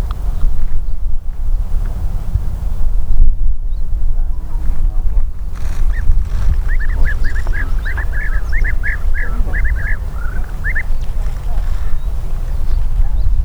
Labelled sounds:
European Bee-eater (Merops apiaster)
- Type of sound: call, flight call
- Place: Kilnsea, East Riding of Yorkshire, England, United Kingdom
- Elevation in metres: 0
- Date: 2021-06-01
- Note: 2 birds on wires before flying south